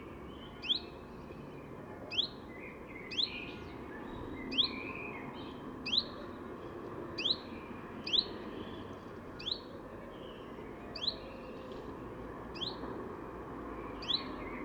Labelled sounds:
Common Chiffchaff (Phylloscopus collybita)
- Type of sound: call
- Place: Leno, Provincia di Brescia, Lombardia, Italy
- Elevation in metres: 70
- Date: 2023-03-17 18:30